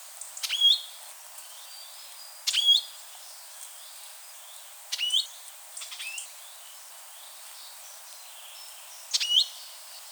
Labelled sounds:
Icterine Warbler (Hippolais icterina)
- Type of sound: call
- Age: adult
- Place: Gmina Cedynia (near Osinów Dolny), Gryfino County, West Pomeranian Voivodeship, Poland
- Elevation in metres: 0
- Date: 2022-07-12 08:00
- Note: calls, same recording as XC757376, but robin calls cut out, so only calls of Icterine Warbler can be heard